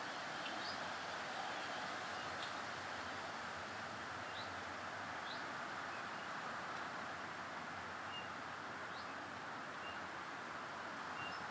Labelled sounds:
Common Chiffchaff (Phylloscopus collybita)
- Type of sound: call, song
- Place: Bobingen / Schwettinger -in Bayern, Germany
- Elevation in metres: 516
- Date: 2019-09-30